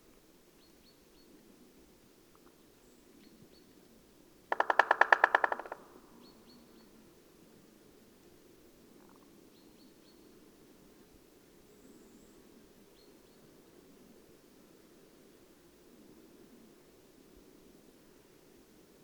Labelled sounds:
Eurasian Three-toed Woodpecker (Picoides tridactylus)
- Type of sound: drumming